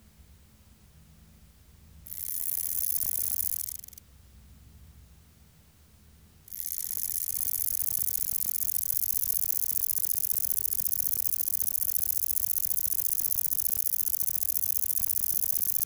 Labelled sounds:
Long-winged Conehead (Conocephalus fuscus)